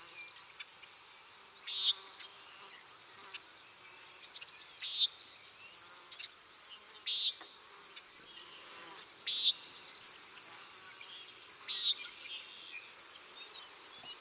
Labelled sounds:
Common Nighthawk (Chordeiles minor)
- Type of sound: song
- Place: Bolivar Peninsula, Galveston County, Texas, United States
- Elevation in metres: 0
- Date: 2022-07-03 19:45